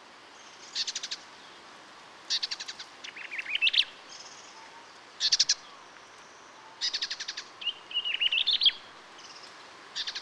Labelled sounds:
Whistling Cisticola (Cisticola lateralis)